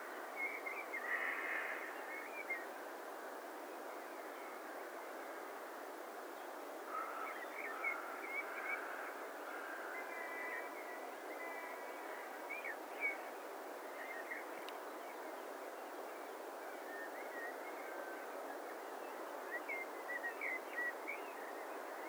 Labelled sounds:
Carrion Crow (Corvus corone)
- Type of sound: call